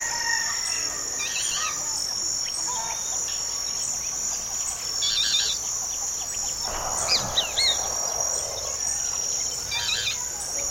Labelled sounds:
Boat-billed Flycatcher (Megarynchus pitangua)
- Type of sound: call
- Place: Waqanki Lodge, Peru
- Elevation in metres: 1000
- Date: 2014-05-18 13:00